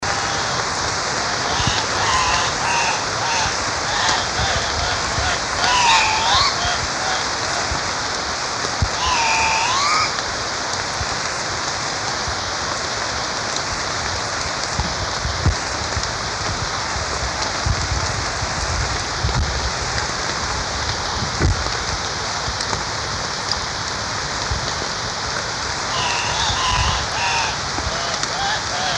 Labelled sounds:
Andean Cock-of-the-rock (Rupicola peruvianus)
- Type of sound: song
- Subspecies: sanguinolentus
- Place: Imbabura: Hda La Florida, Ecuador
- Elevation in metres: 2000
- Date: 1994-03-26 16:30